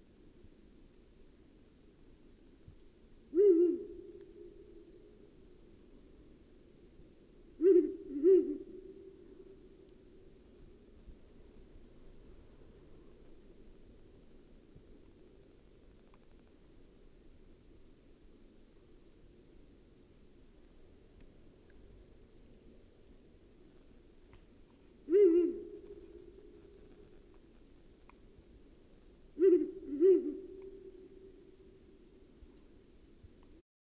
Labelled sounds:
Ural Owl (Strix uralensis)
- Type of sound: song